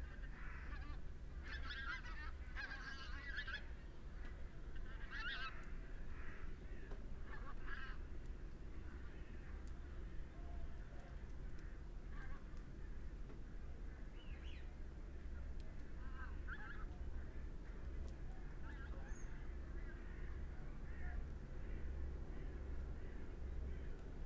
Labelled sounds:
Pink-footed Goose (Anser brachyrhynchus)